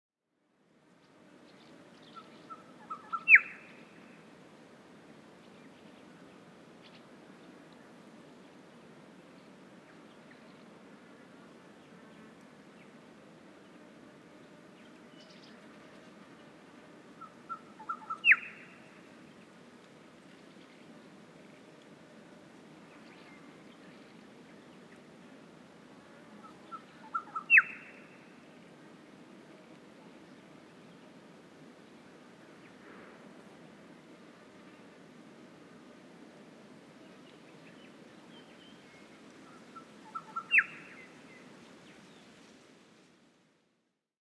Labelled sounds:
Grey Shrikethrush (Colluricincla harmonica)
- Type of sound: song
- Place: Lune River, Huon Valley Council, Tasmania, Australia
- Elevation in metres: 50
- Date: 2020-11-19 09:30